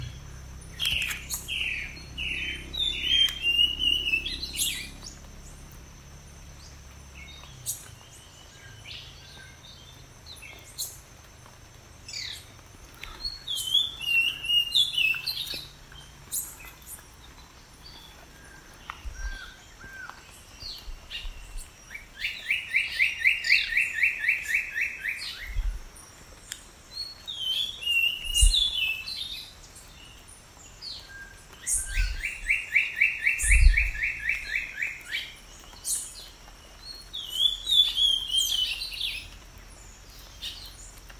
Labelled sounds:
Blue-black Grosbeak (Cyanoloxia cyanoides)
- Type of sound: song
- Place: Bahía Drake, Puntarenas, Costa Rica
- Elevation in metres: 40
- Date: 2020-01-23 06:30